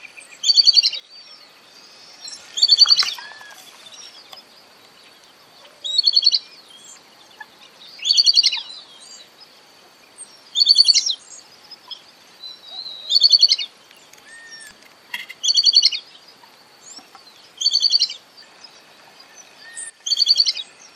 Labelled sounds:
Southern Beardless Tyrannulet (Camptostoma obsoletum)
- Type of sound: song
- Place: Sítio Pau Preto, Potengi-CE, Ceará, Brazil
- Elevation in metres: 550
- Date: 2019-01-08 5:58